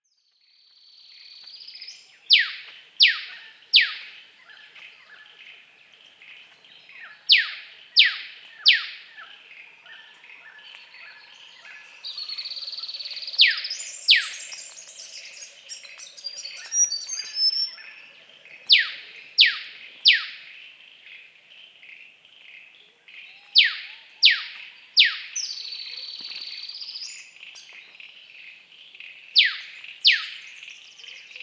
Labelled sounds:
Eastern Yellow Robin (Eopsaltria australis)
- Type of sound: call
- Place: Dunn's Swamp, Wollemi National Park, New South Wales, Australia
- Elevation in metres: 650
- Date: 2016-10-24 05:30
- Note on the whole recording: Calls at dawn